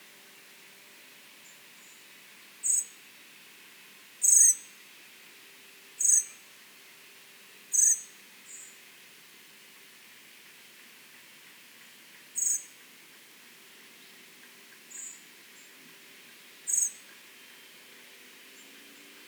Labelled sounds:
Common Blackbird (Turdus merula)